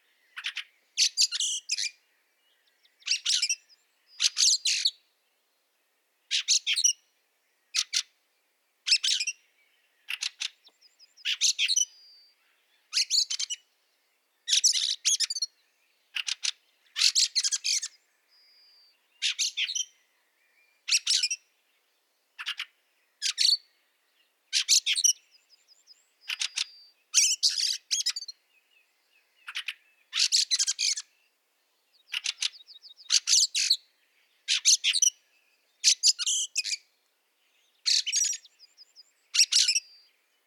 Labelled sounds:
Fieldfare (Turdus pilaris)
- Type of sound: song